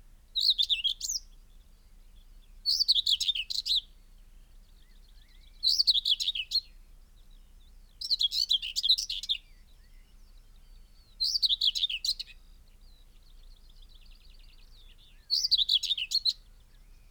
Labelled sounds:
Common Whitethroat (Curruca communis)
- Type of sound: song